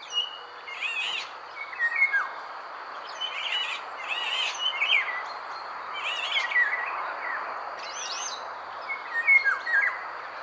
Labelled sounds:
Eurasian Golden Oriole (Oriolus oriolus)